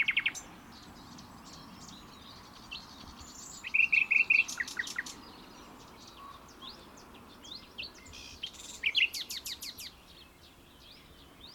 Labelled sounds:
Common Nightingale (Luscinia megarhynchos)
- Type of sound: song